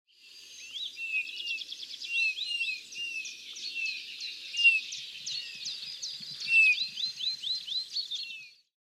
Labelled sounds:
Eurasian Bullfinch (Pyrrhula pyrrhula)
- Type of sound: call flight
- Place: Le Dévoluy, Hautes-Alpes, Provence-Alpes-Côte d'Azur, France
- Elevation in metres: 1000
- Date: 2011-05-17